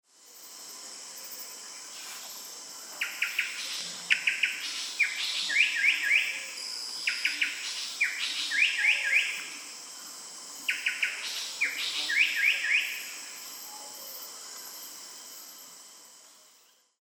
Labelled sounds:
Golden Monarch (Carterornis chrysomela)
- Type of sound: call
- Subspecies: aurantiacus
- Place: Nekiei, Wario River, East Sepik Province, Papua New Guinea
- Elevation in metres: 65
- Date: 2011-02-25 08:45